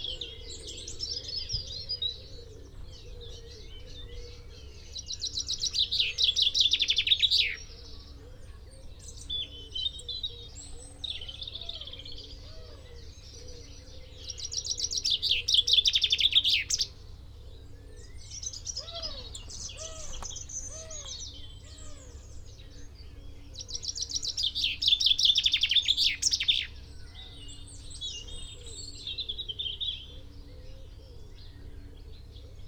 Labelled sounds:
Common Chaffinch (Fringilla coelebs)
- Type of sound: song